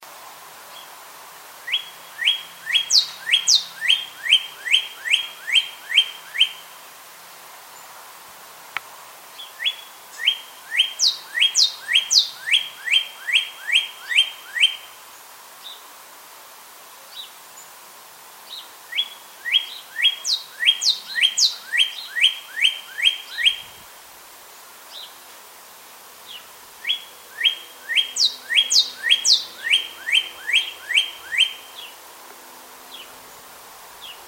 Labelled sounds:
Northern Cardinal (Cardinalis cardinalis)
- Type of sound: song
- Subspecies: cardinalis
- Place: Relative's yard, Briarcliff Manor, New York, United States
- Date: 2015-04-02 17:45